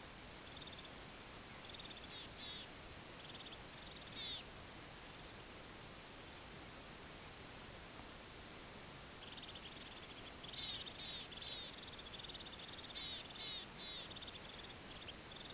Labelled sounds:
Willow Tit (Poecile montanus)
- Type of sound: call